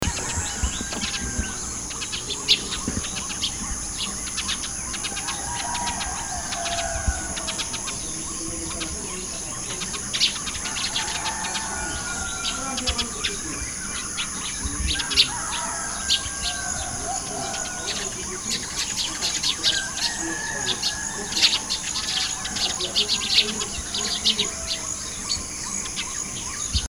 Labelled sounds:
Eurasian Tree Sparrow (Passer montanus)
- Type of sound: call, song
- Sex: female, male
- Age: adult
- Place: Kinabatangan District (near Kinabatangan), Bahagian Sandakan, Sabah, Malaysia
- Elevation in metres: 10
- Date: 2022-05-28 07:00